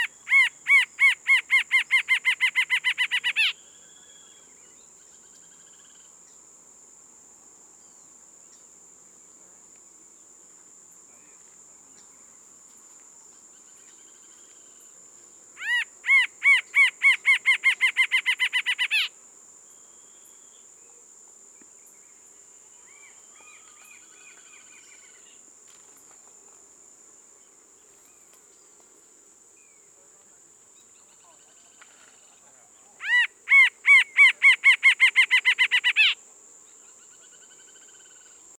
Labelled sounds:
Rufous-winged Antshrike (Thamnophilus torquatus)
- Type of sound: song